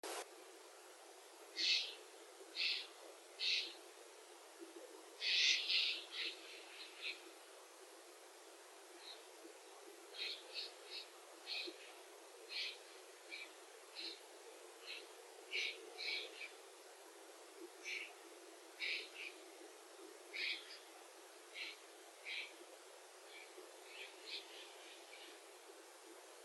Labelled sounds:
Eurasian Jay (Garrulus glandarius)
- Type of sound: call
- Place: Siebentischwald, Augsburg, Bavarian Swabia, Bavaria, Germany
- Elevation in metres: 500
- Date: 2017-11-08 16:00